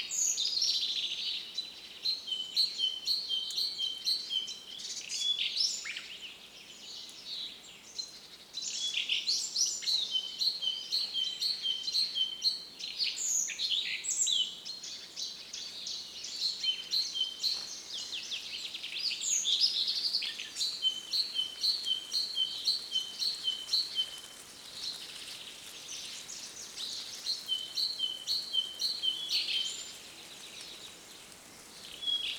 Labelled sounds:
Great Tit (Parus major)
- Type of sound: song